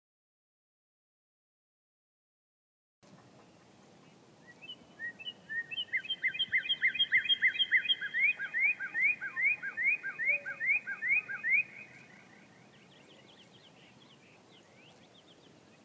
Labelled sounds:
Northern Cardinal (Cardinalis cardinalis)
- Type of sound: song
- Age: adult
- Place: Village of Niobe, Township of Harmony, Chautauqua County, New York, United States
- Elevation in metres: 440
- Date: 2020-04-12 08:00
- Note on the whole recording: Normalized to -3db. High Pass filter at 250hz & Noise Reduction. Background Species: Mourning Dove, 37° Overcast, Sky:2, Background Noise:1 Wind:2